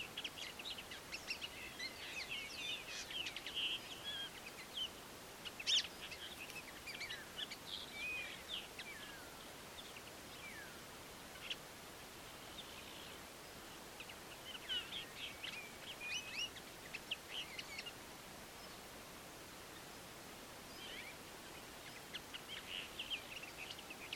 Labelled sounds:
Common Linnet (Linaria cannabina)